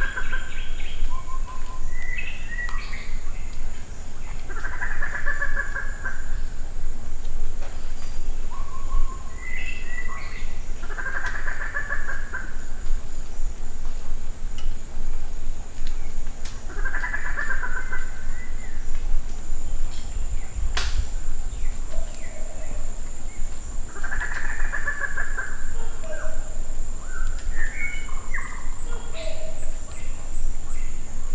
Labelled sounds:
Germain's Peacock-Pheasant (Polyplectron germaini)
- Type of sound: call